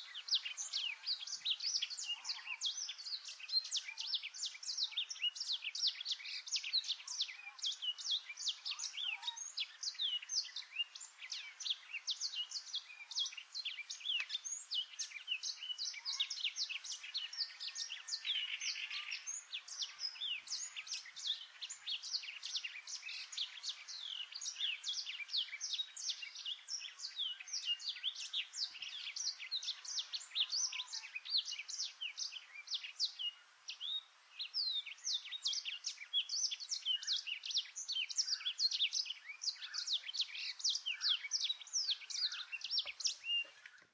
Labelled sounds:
White-rumped Seedeater (Crithagra leucopygia)
- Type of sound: song